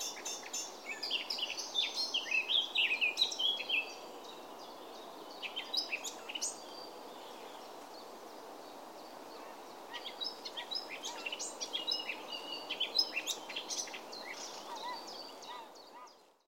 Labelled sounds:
Eurasian Blackcap (Sylvia atricapilla)
- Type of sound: song